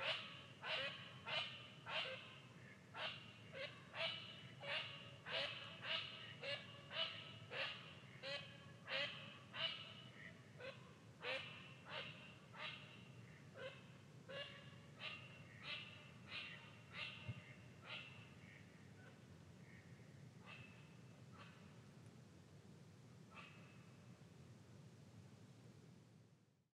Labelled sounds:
Eurasian Teal (Anas crecca)